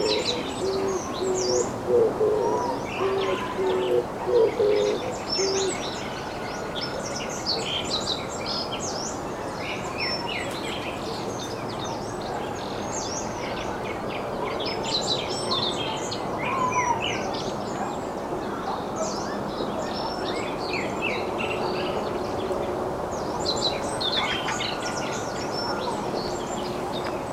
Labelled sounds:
Oriental Turtle Dove (Streptopelia orientalis)
- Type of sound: song